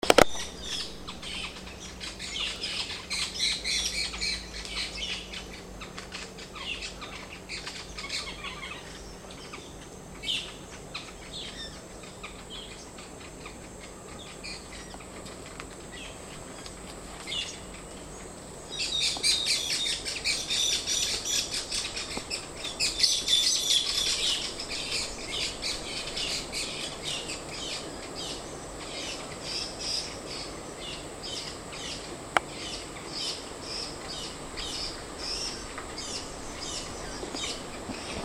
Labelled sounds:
Metallic Starling (Aplonis metallica)
- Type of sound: call, flight call
- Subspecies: metallica
- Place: Cassowary House, Kuranda, Queensland, Australia
- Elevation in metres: 360
- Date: 2013-03-12 16:00